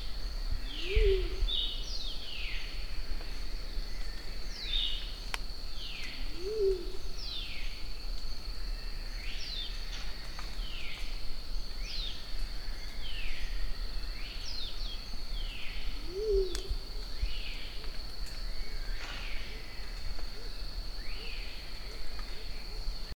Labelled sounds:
Vogelkop Bowerbird (Amblyornis inornata)